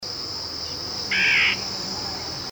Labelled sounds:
Rufous-capped Antshrike (Thamnophilus ruficapillus)
- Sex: male
- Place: Conceicao de Ibitipoca, MG, Brazil
- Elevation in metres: 1200
- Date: 2001-03-14 17:21
- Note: Marshy valley bottom near town with stream in gallery woodland